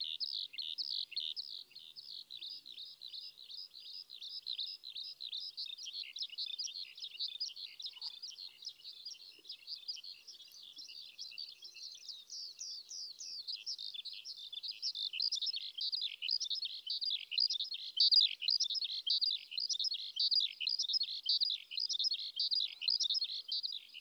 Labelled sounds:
Oriental Skylark (Alauda gulgula)
- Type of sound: song